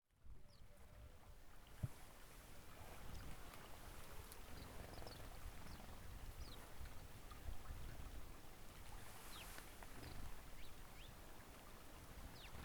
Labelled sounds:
House Sparrow (Passer domesticus)
- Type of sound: call
- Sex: female, male
- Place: Isle of Rum, Scotland, United Kingdom
- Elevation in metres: 10
- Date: 2021-10-13 15:30
- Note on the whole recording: Flock of 14 migrants feeding